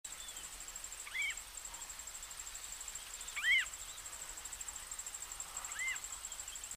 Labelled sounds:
Iberian Magpie (Cyanopica cooki)
- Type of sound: call
- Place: bollullos par del condado, huelva, andalucía, Spain
- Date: 2016-06-25